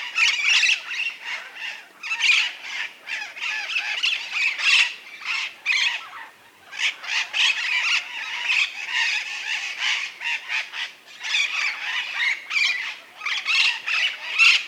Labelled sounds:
Slender-billed Parakeet (Enicognathus leptorhynchus)